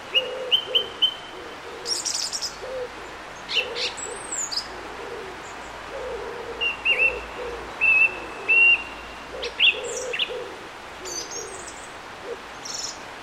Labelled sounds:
Song Thrush (Turdus philomelos)
- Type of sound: song